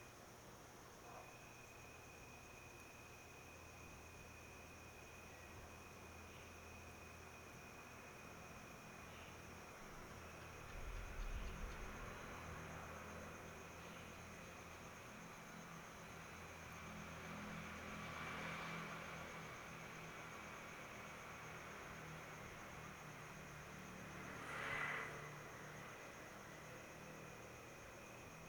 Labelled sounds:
Collared Scops Owl (Otus lettia)